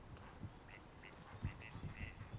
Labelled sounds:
Gadwall (Mareca strepera)
- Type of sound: call, flight call
- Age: adult
- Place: Gmina Milicz, Milicz County, Dolnośląskie, Poland
- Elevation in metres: 90
- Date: 2020-08-14 15:30
- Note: Fish pond complex. Bird taking off from the pond. Recorder Zoom H1N. No edit